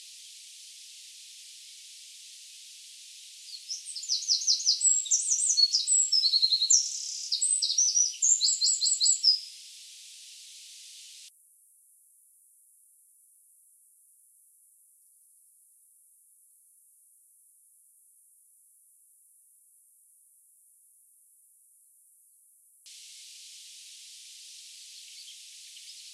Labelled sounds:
Eurasian Wren (Troglodytes troglodytes)
- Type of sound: song
- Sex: male
- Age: adult
- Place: Donnersbach (near Winklern), Liezen, Steiermark, Austria
- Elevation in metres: 750
- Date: 2023-03-08 17:00